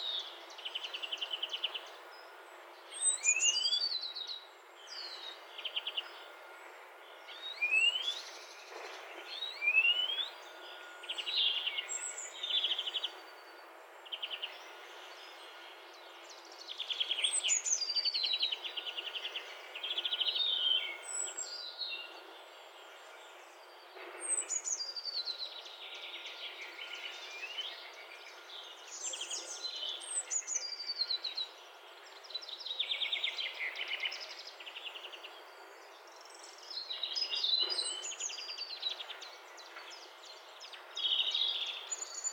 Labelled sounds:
Song Thrush (Turdus philomelos)
- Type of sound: song
- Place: Bobingen / Schwettinger -in Bayern, Germany
- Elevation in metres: 516
- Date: 2021-03-26